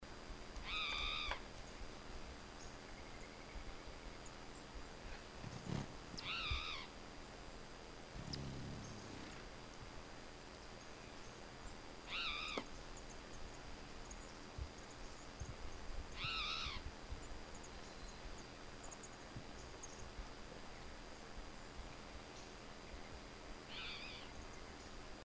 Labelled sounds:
Spotted Towhee (Pipilo maculatus)
- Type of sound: call
- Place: Portal, Arizona, United States
- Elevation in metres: 1400
- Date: 2010-12-20 07:12
- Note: wintering bird (could be local breeder or migrant)